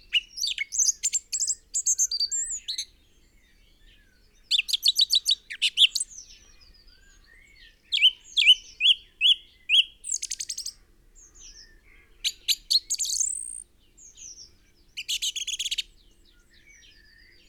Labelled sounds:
Song Thrush (Turdus philomelos)
- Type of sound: song